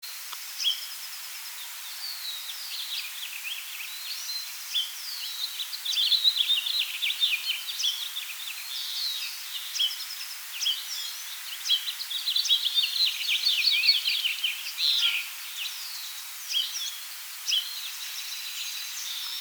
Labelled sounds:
Hutton's Vireo (Vireo huttoni)
- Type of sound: song
- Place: Columbia Childrens Arboretum, Portland, Multnomah County, Oregon, United States
- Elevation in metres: 0
- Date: 2020-04-09 13:32